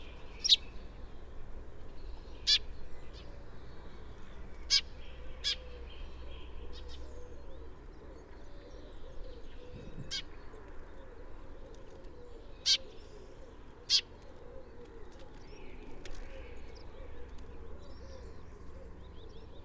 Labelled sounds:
Eurasian Tree Sparrow (Passer montanus)
- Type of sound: call
- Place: Ryedale District (near Helperthorpe), North Yorkshire, England, United Kingdom
- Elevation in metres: 80
- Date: 2016-04-07 05:13